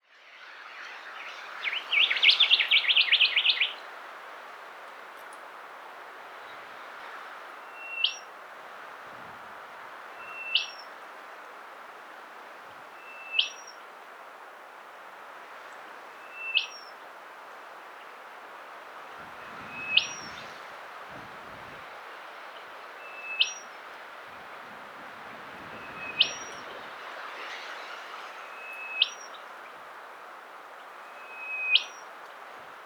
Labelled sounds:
Rufous Whistler (Pachycephala rufiventris)
- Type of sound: song
- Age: adult
- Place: Monarto Woodlands, The Rural City of Murray Bridge, South Australia, Australia
- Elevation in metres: 200
- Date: 2021-10-20 11:46
- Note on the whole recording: Two seconds of silence has been removed in between end of single note and chattering calls at end of recording. Normalise -3.0dB, Noise Reduction 250Hz 12dB, High Pass Filter 500Hz 12dB